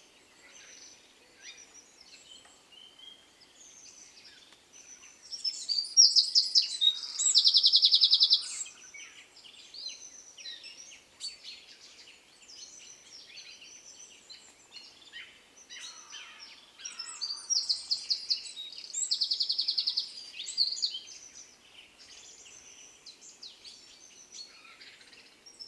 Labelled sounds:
Eurasian Wren (Troglodytes troglodytes)
- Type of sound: song